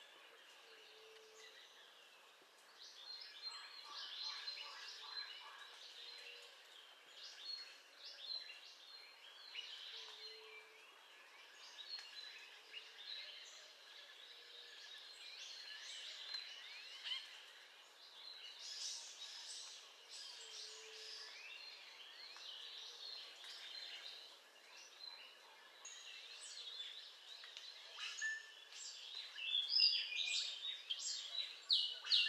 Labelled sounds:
Streak-backed Oriole (Icterus pustulatus)